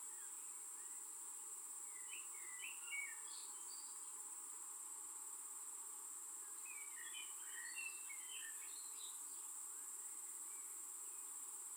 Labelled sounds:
Common Blackbird (Turdus merula)
- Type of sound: song